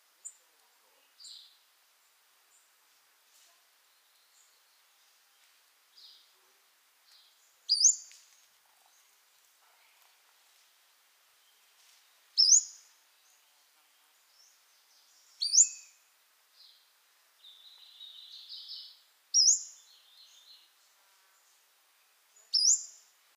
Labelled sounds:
Pacific-slope Flycatcher (Empidonax difficilis)
- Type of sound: call